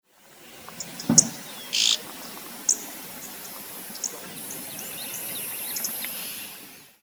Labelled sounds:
Red-billed Oxpecker (Buphagus erythrorynchus)
- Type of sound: flight call
- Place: Bushwillow Estate, Vaalkop Dam Nature Reserve, near Beestekraal, North West, South Africa
- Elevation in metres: 1000
- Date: 2015-12-24 12:00
- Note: Very short clip of 2 birds flying overhead